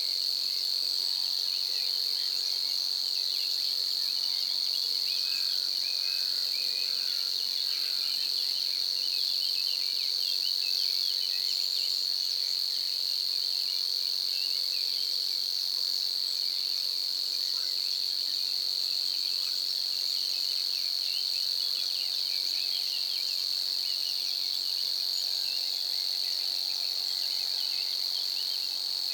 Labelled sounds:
Savi's Warbler (Locustella luscinioides)